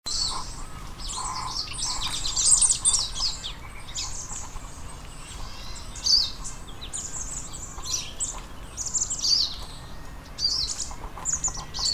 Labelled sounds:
Chestnut-backed Chickadee (Poecile rufescens)
- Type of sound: call
- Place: Rocky Point Bird Observatory, Metchosin, Vancouver Island, BC, Canada
- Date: 2012-07-24 08:00